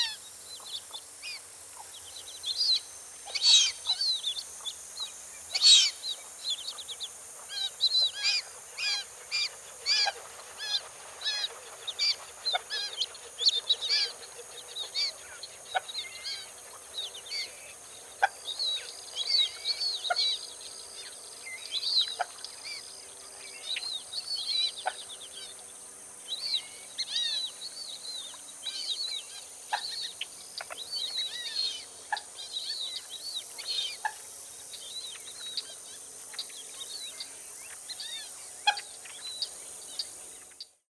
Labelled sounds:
Fulvous Whistling Duck (Dendrocygna bicolor)
- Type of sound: flight call